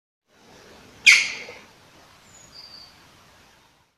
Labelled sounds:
European Green Woodpecker (Picus viridis)
- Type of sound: flight call
- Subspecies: karelini
- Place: Lippitte, Strelcha, Pazardzhik Province, Bulgaria
- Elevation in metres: 480
- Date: 2015-09-26 18:41
- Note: The bird called while flew overhead